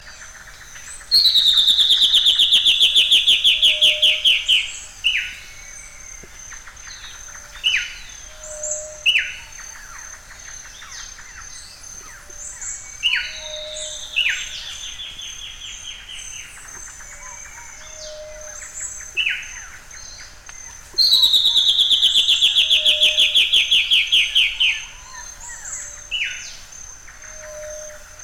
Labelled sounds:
White-bellied Antbird (Myrmeciza longipes)
- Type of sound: song
- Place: Caño Colorado, Monagas 0 -, Venezuela
- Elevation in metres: 20
- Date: 1994-03-31